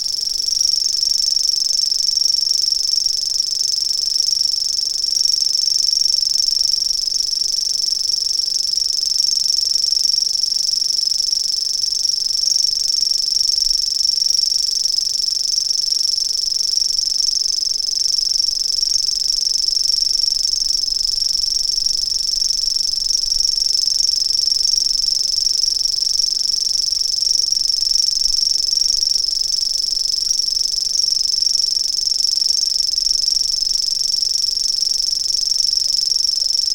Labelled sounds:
Common Grasshopper Warbler (Locustella naevia)
- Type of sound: song